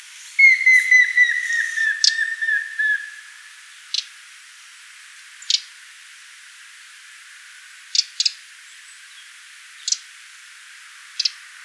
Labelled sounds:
Grey-headed Woodpecker (Picus canus)
- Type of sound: song
- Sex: male
- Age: adult
- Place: Çatalca, İstanbul, Turkey
- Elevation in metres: 10
- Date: 2020-02-09 09:00
- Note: The bird was 10 meter away from the recorder. A total of three birds were present, displaying social behaviour. The birds were heard in distance and then attracted with a whistle by the recorder, and left alone for more than 1 minutes. The following filters were used to the sound recording done with Zoom H4n and Sennheiser 66 Shotgun. Convert stereo to mono. Remove noise. High Pass filter 48 dB and 1700 Hz